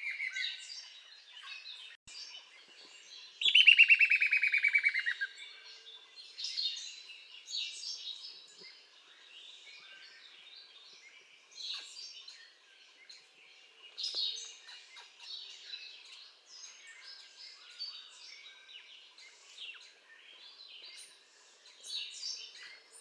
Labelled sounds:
Ivory-billed Woodcreeper (Xiphorhynchus flavigaster)
- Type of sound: song